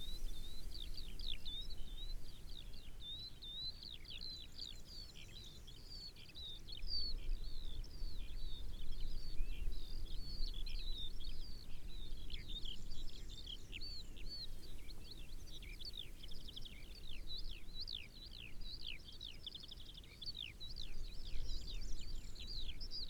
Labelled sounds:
Eurasian Skylark (Alauda arvensis)
- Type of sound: song